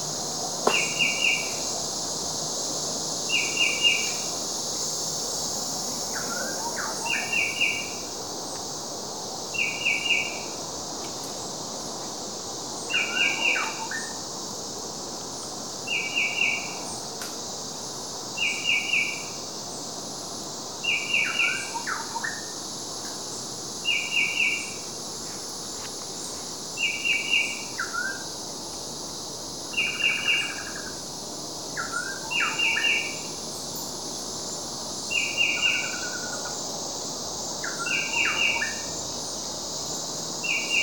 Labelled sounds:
Green Shrike-Vireo (Vireolanius pulchellus)
- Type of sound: song